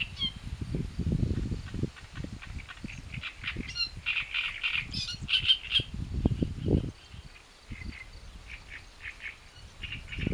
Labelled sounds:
Great Reed Warbler (Acrocephalus arundinaceus)
- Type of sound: song